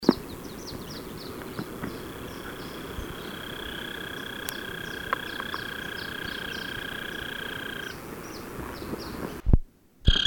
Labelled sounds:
Paramo Tapaculo (Scytalopus opacus)
- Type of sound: song
- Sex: male
- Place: Carchi: Aguas Hediondas, Páramo El Angel, Ecuador
- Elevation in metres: 3600
- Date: 1990-11-17
- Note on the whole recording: Collected (ZMUC 80137). Tape ref. XIIA 58-59, -89